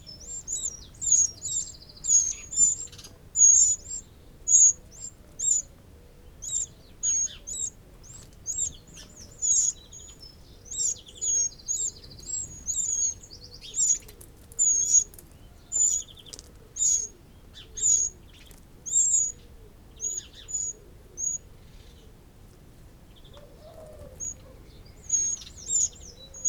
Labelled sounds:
Eurasian Wren (Troglodytes troglodytes)
- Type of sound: call